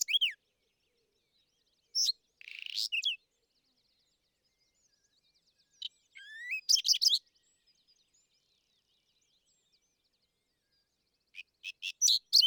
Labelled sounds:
Whinchat (Saxicola rubetra)